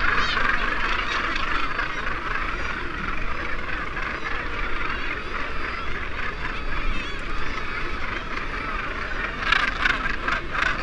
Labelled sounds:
Northern Gannet (Morus bassanus)